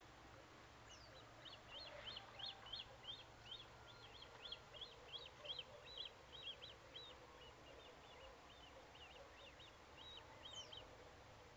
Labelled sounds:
Great Crested Grebe (Podiceps cristatus)
- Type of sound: begging call
- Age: juvenile
- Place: Vurnarskiy rayon, Chuvashia, Russian Federation
- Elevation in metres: 100
- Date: 2013-08-18 06:30